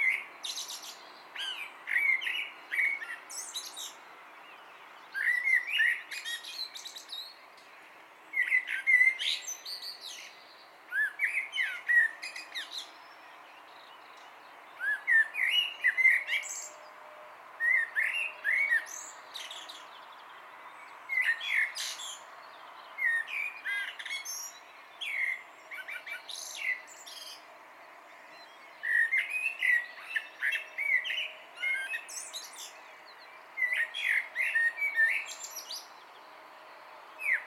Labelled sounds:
Common Blackbird (Turdus merula)
- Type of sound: song